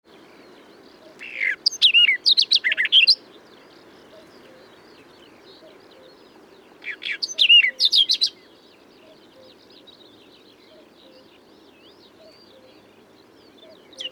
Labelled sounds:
Barred Warbler (Curruca nisoria)
- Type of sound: song
- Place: Ottenby, Öland, Sweden
- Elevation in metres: 10
- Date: 2014-05-30 07:16